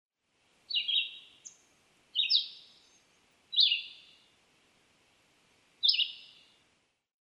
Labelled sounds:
Red-eyed Vireo (Vireo olivaceus)
- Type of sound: song
- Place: Sleeping Bear Dunes, MI, United States
- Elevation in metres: 50
- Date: 2008-05-22